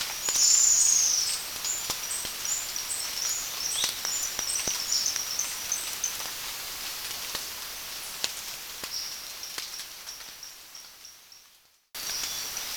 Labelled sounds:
Tawny-bellied Hermit (Phaethornis syrmatophorus)
- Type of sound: song